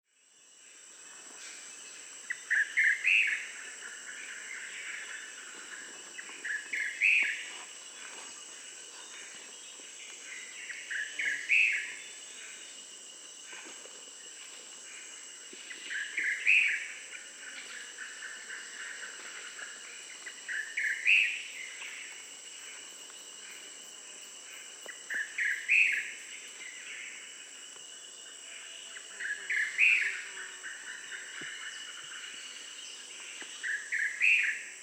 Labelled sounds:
Yellow-bearded Greenbul (Criniger olivaceus)
- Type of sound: song
- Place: Ankasa NR, Ghana
- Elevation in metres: 100
- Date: 2017-11-08 14:46